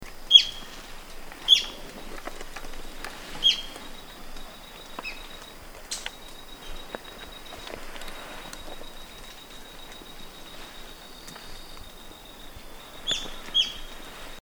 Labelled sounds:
Ferruginous Antbird (Drymophila ferruginea)
- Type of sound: chamado
- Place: PE Intervales, Ribeirao Grande, São Paulo, Brazil
- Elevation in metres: 950
- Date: 2016-05-17 08:10